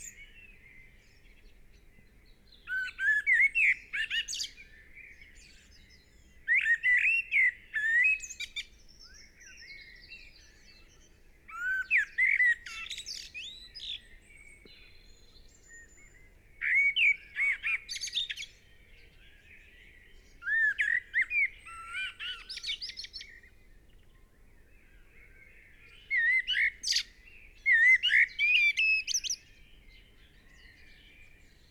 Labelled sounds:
Common Blackbird (Turdus merula)
- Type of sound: song